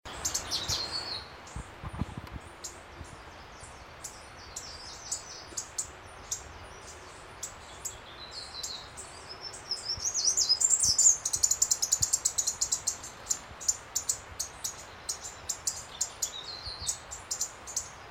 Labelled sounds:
Three-banded Warbler (Basileuterus trifasciatus)
- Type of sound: call, song
- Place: Bosque Cachil, Peru
- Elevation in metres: 2500
- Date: 2010-07-15 09:00